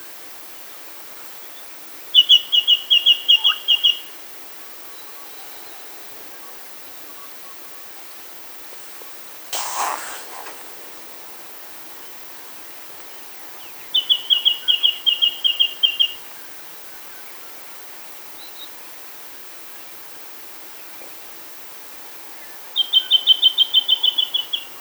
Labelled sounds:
Jacky Winter (Microeca fascinans)
- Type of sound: song